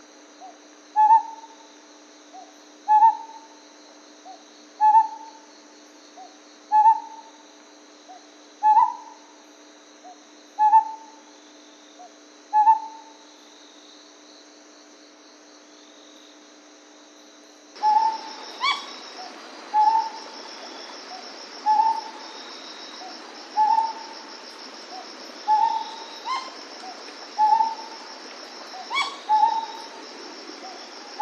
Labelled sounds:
Ryukyu Scops Owl (Otus elegans)
- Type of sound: song